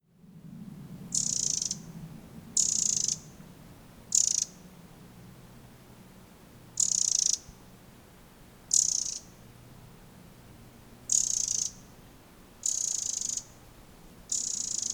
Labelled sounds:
Eurasian Wren (Troglodytes troglodytes)
- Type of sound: alarm call
- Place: Naturpark Stromberg-Heuchelberg, Baden-Württemberg, Germany
- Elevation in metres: 360
- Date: 2017-09-03 15:31
- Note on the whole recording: Two Wrens present, only one is alarming at me. Low over ground, foraging. Mixed forest